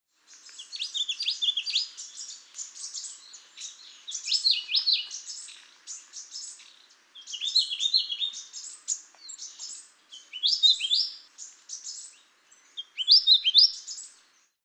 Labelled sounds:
Whistler's Warbler (Phylloscopus whistleri)